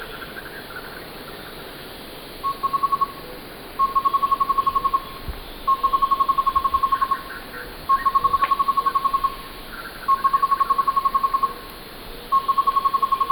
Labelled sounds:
Yellow-rumped Tinkerbird (Pogoniulus bilineatus)
- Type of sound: song